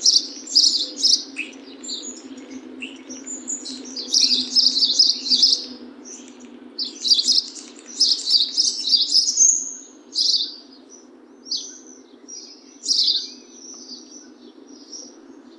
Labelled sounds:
House Sparrow (Passer domesticus)